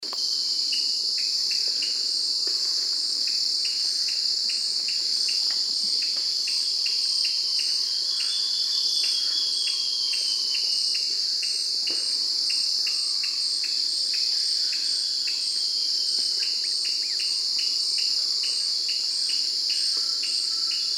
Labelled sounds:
Snethlage's Tody-Tyrant (Hemitriccus minor)
- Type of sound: call
- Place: TI Coatá-Laranjal, south of Borba, AM, Brazil
- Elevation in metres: 30
- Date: 2004-08-11 07:18
- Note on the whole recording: terra firme forest - high in midstory - natural and after playback